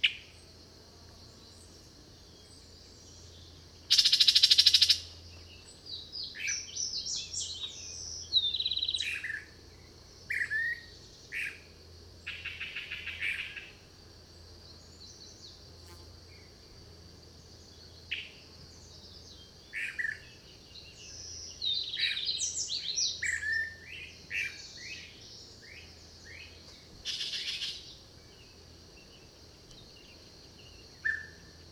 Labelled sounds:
Yellow-breasted Chat (Icteria virens)